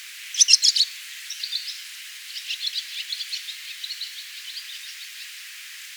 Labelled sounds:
Barn Swallow (Hirundo rustica)
- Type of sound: song
- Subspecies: tytleri
- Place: Baikal Ringing Station, Tankhoy, Irkutsk, Russian Federation
- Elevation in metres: 440
- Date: 2018-06-08 11:26